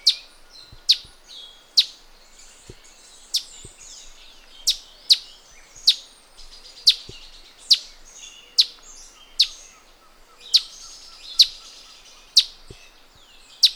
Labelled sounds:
Ruby-crowned Tanager (Tachyphonus coronatus)
- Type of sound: chamado